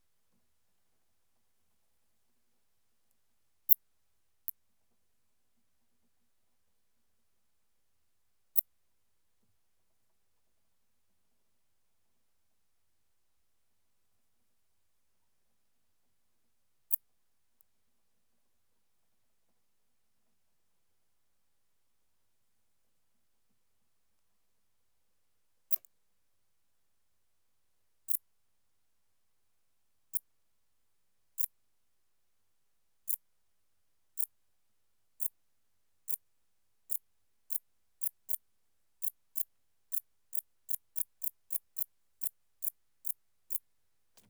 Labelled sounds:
Wartbiter (Decticus verrucivorus)
- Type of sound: calling song